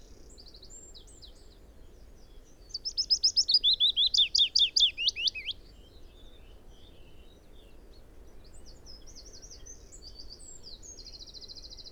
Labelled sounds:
Willow Warbler (Phylloscopus trochilus)
- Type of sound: song
- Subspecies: trochilus
- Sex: male
- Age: adult
- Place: Ryedale District (near West Lutton), North Yorkshire, England, United Kingdom
- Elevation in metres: 90
- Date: 2022-05-18 07:44